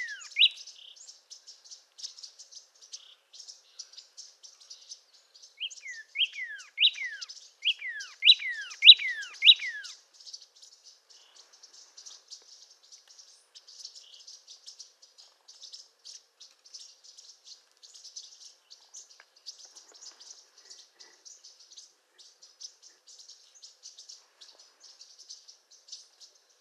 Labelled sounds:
Northern Cardinal (Cardinalis cardinalis)
- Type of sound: song